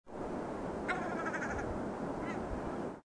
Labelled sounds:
Yellow-legged Gull (Larus michahellis)
- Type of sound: song
- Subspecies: atlantis
- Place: Montaña Clara, Lanzarote, Las Palmas, Canary Islands, Spain
- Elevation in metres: 200
- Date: 2020-01-30 05:00